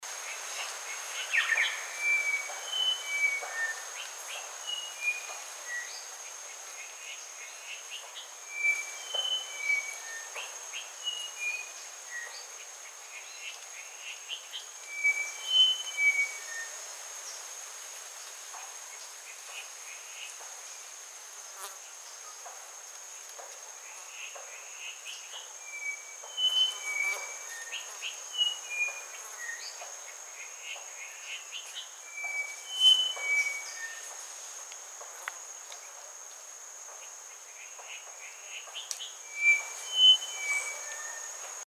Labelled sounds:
Brown-throated Wattle-eye (Platysteira cyanea)
- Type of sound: song
- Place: Arsi, Oromia, Ethiopia
- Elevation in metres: 1900
- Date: 2015-01-21 15:49